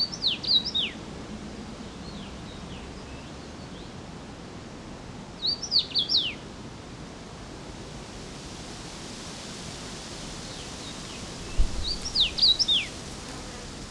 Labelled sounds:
Common Rosefinch (Carpodacus erythrinus)